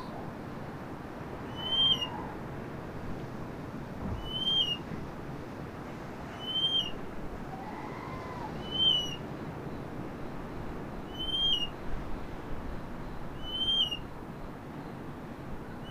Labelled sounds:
Black-bellied Storm Petrel (Fregetta tropica)
- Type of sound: song